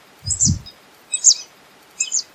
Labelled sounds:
Grassland Yellow Finch (Sicalis luteola)
- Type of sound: song
- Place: Sítio Pau Preto, Potengi-CE, Ceará, Brazil
- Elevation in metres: 550
- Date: 2019-01-07 13:26